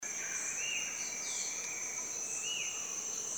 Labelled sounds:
Spot-winged Antshrike (Pygiptila stellaris)
- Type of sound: song
- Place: Belterra, PA - Bacia 399, Brazil
- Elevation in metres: 399
- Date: 2010-11-08 6:35